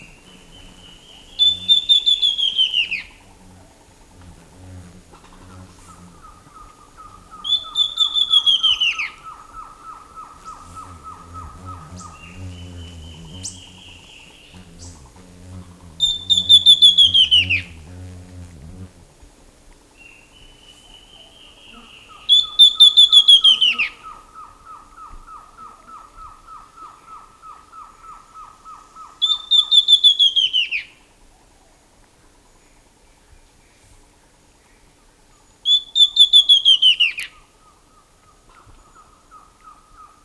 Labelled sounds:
Southern Chestnut-tailed Antbird (Sciaphylax hemimelaena)
- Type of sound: song
- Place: Noel Kempff Mercado National Park, Los Fierros, Bolivia
- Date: 2002-11-29 06:45
- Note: Perch height 1 m. Distance to mike: 4 m. Response to playback. Bird approached on playback. series of very crisp songs given after playback of local song. Habitat: Evergreen lowland forest, Terra firme forest. Ref: NKM12B274